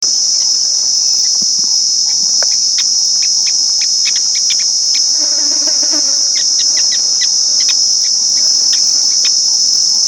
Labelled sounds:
Sociable Weaver (Philetairus socius)
- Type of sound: call
- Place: Benfontijn Gamereserve, Lejweleputswa, Free State, South Africa
- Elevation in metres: 1200
- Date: 2013-01-07